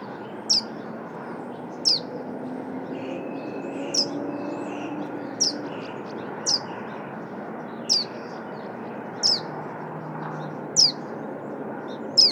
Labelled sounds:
Verdin (Auriparus flaviceps)
- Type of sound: call